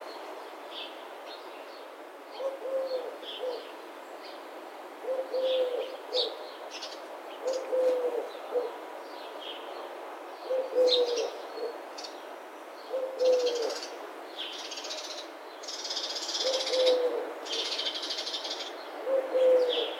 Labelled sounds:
Eurasian Collared Dove (Streptopelia decaocto)
- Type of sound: call
- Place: Augsburg, Vogelmauer 13, Germany
- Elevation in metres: 480
- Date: 2015-03-24
- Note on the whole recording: 'nest call' -- at my home - in backyard